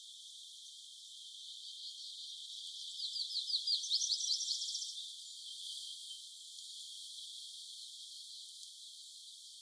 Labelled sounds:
Myrtle Warbler (Setophaga coronata)
- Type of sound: song
- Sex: male
- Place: Dover, Kent County, Delaware, United States
- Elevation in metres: 10
- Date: 2016-04-20 14:00
- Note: Heavily filtered loud background noises. Strange call made me think this was another species at first. Doesn't fade at the end like most YRWA